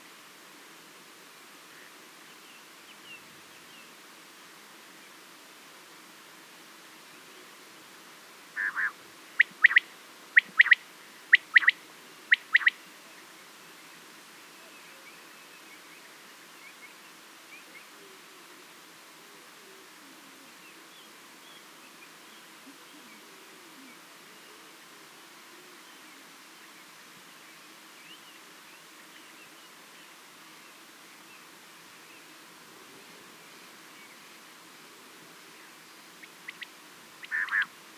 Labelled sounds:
Common Quail (Coturnix coturnix)
- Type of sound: song